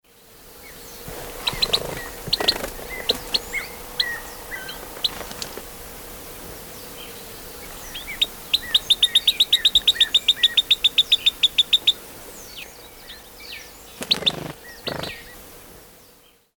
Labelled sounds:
White-throated Tyrannulet (Mecocerculus leucophrys)
- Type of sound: calls, wing whir
- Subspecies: rufomarginatus
- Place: Pichincha: Yanacocha, Volcán Pichincha, Ecuador
- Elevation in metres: 3450